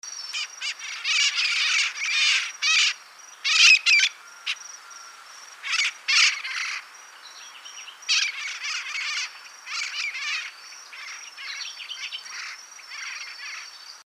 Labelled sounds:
Mitred Parakeet (Psittacara mitratus)